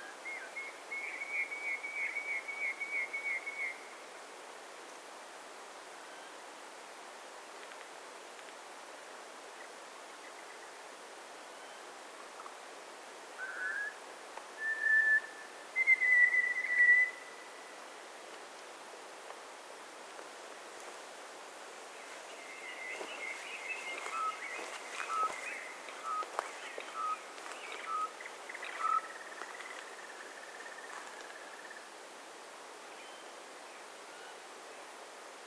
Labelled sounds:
Spiny-cheeked Honeyeater (Acanthagenys rufogularis)
- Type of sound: song